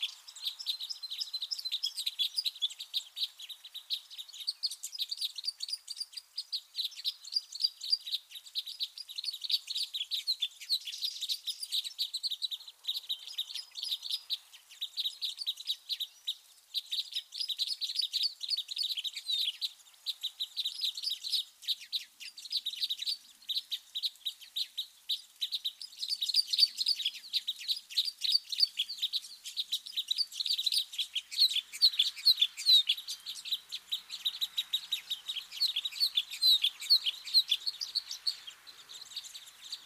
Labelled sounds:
Red Crossbill (Loxia curvirostra)